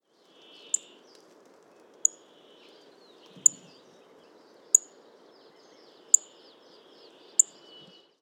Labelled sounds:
Rustic Bunting (Emberiza rustica)
- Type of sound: call
- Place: Väster-Stormyran, Lycksele, Västerbottens, Sweden
- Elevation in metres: 460
- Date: 2020-05-25 20:00